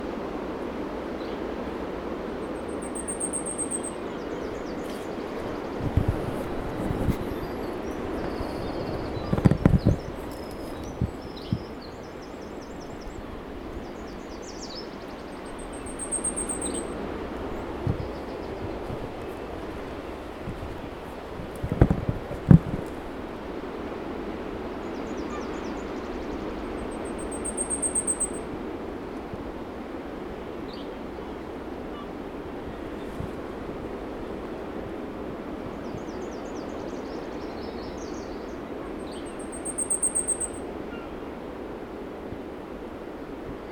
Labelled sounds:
Blackpoll Warbler (Setophaga striata)
- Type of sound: song
- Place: Bon Portage Island (near Shag Harbour), Shelburne County, Nova Scotia, Canada
- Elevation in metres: 0
- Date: 2016-06-23 07:18